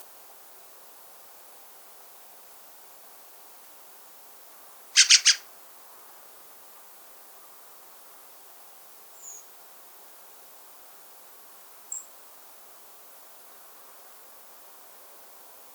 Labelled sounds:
Ring Ouzel (Turdus torquatus)
- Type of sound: flight call
- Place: Arnhem, Arnhem, Gelderland, Netherlands
- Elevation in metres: 10
- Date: 2019-10-16 03:24